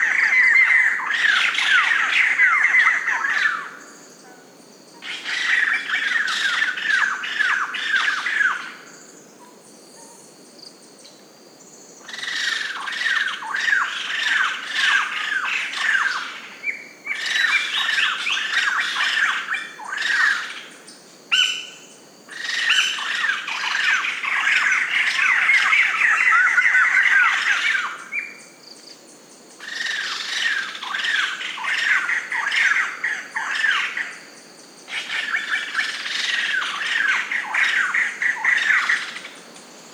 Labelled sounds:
White-crested Laughingthrush (Garrulax leucolophus)